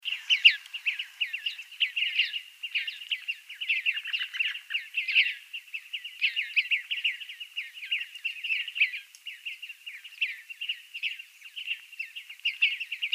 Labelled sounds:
Western Bluebird (Sialia mexicana)
- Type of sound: call
- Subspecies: bairdi
- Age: adult
- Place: Silver Creek, Cave Creek Canyon, Cochise County, Arizona, United States
- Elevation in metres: 1500
- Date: 2021-02-19 08:27
- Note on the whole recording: dispersed wintering flock of about 60, mostly calling in flight, but some also perched; the birds had come to drink, and were now departing